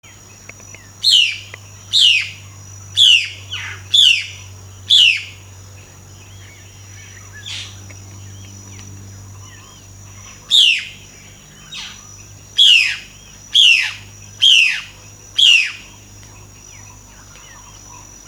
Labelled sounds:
Violaceous Jay (Cyanocorax violaceus)
- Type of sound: call
- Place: La Candelaria, vereda El Guira (Tauramena, Casanare), Colombia
- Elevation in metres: 190
- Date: 2015-04-30 05:34